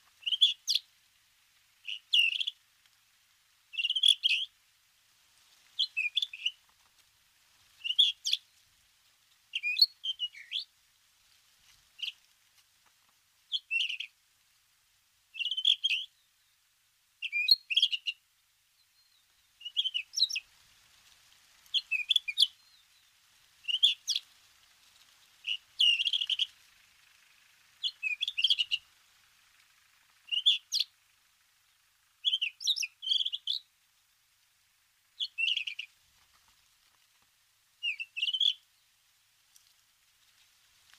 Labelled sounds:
Rufous-tailed Scrub Robin (Cercotrichas galactotes)
- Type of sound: song